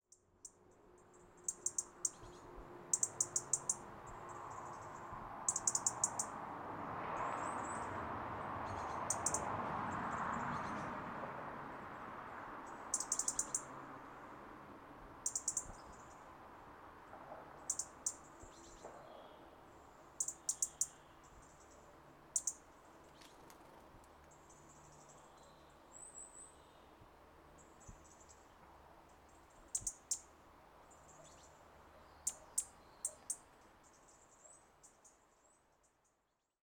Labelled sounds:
European Robin (Erithacus rubecula)
- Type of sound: call
- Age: adult
- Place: Lurgan, Craigavon, Northern Ireland, United Kingdom
- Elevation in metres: 60
- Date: 2021-12-26 16:30
- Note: Calls at dusk given from bird at close range but not visible in shady, ivy-choked tree. Same bird as featured in XC695331; others in background